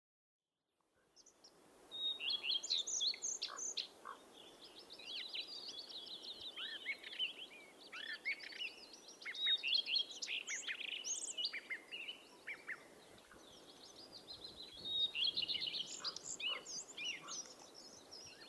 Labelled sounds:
Common Redstart (Phoenicurus phoenicurus)
- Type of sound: song
- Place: Tynset, Hedmark, Norway
- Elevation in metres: 950
- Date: 2016-06-21 11:10